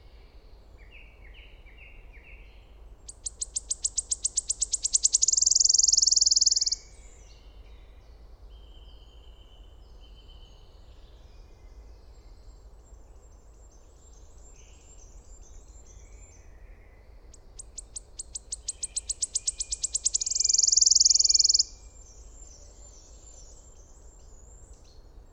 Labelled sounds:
Wood Warbler (Phylloscopus sibilatrix)
- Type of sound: song
- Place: Ireland (near Monaghan), Monaghan, County Monaghan, Ireland
- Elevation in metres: 100
- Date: 2021-05-22 9:00